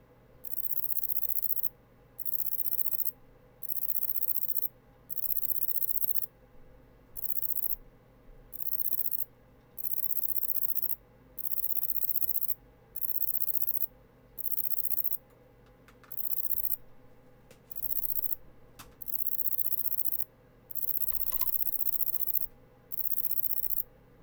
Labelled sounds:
Bicolorana bicolor
- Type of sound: calling song
- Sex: male
- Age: adult
- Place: Lyulin Mt., Vladaya gorge, E of Kurlezh settlement, Bulgaria
- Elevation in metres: 800
- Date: 2009-07-20 18:50
- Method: studio recording